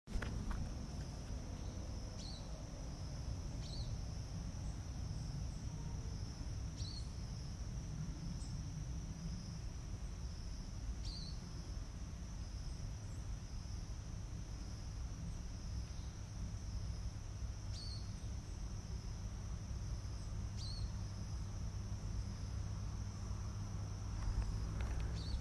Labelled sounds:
Restinga Tyrannulet (Phylloscartes kronei)
- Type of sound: call
- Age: adult
- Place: Blumenau, Blumenau, Santa Catarina, Brazil
- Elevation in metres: 220
- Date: 2022-03-16 07:30